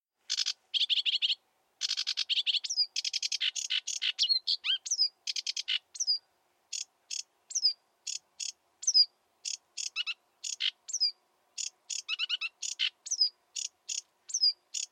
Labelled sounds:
Sedge Warbler (Acrocephalus schoenobaenus)
- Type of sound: song
- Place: Steinburg (near Büttel), Schleswig-Holstein, Germany
- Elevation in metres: 0
- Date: 2015-05-13 04:30